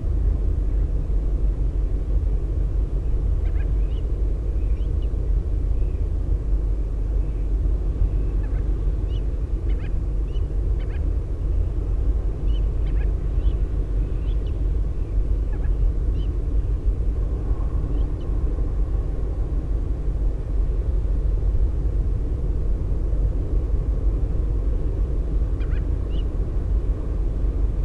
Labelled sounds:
Gull-billed Tern (Gelochelidon nilotica)
- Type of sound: nocturnal flight call
- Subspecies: nilotica
- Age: adult, juvenile
- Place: Devesa de L'Albufera, Valencia, Spain
- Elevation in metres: 0
- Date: 2022-08-19 04:30